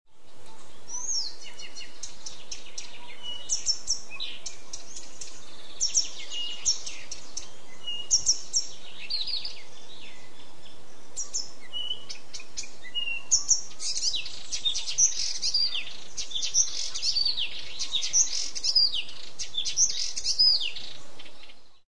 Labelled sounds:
Blyth's Reed Warbler (Acrocephalus dumetorum)
- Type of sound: song
- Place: Choroszcz, Podlaskie Voivodeship, Poland
- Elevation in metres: 130
- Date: 2019-06-02 11:30
- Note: Bird singing from willow shrubs near a small river. Recorded with Wildlife Acoustics SM4